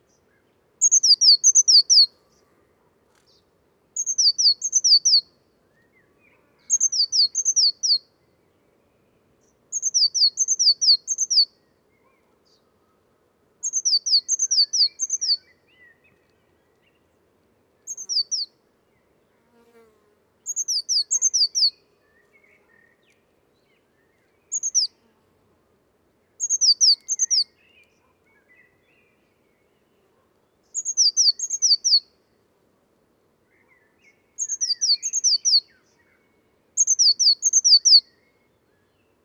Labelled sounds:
Eurasian Blue Tit (Cyanistes caeruleus)